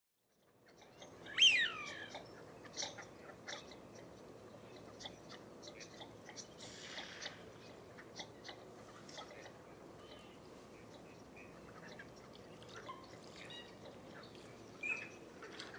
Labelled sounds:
Eurasian Wigeon (Mareca penelope)
- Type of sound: call
- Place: Alt Empordà (near Castelló d'Empúries), Girona, Catalunya, Spain
- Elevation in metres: 0
- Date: 2020-02-09 13:00